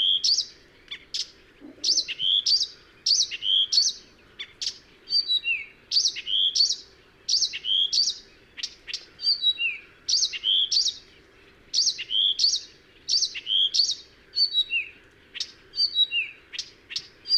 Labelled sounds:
Blyth's Reed Warbler (Acrocephalus dumetorum)
- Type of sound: song